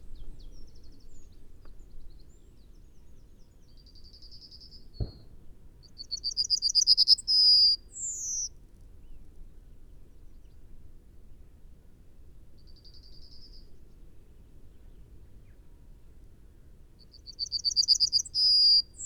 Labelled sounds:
Yellowhammer (Emberiza citrinella)
- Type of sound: song